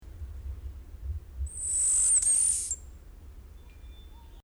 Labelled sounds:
Slaty Finch (Haplospiza rustica)
- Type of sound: call
- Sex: male
- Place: Muñeco, Cartago, Costa Rica
- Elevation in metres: 1800
- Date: 2003-04-19
- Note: one of 3 song types recorded at site